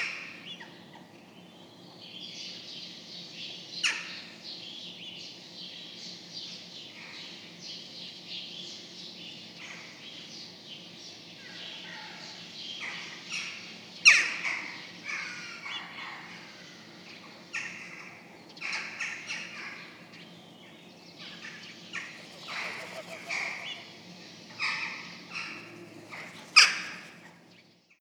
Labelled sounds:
Western Jackdaw (Coloeus monedula)